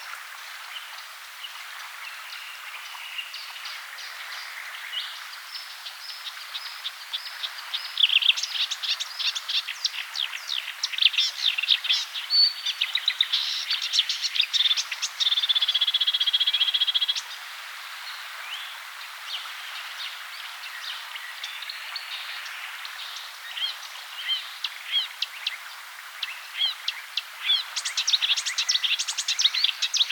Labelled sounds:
Marsh Warbler (Acrocephalus palustris)
- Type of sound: song